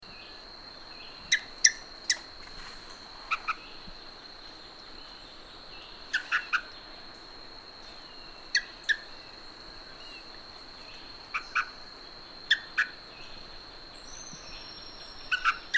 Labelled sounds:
Chestnut-bellied Thrush (Turdus fulviventris)
- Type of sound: call
- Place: Santa Cecilia track, above Paquisha, Zamora-Chinchipe, Ecuador
- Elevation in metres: 1740
- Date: 2011-08-08 09:00